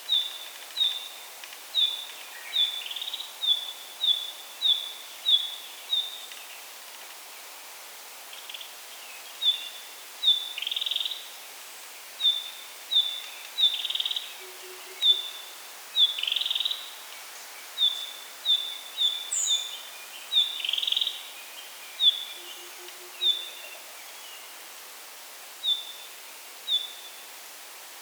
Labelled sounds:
Narcissus Flycatcher (Ficedula narcissina)
- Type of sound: call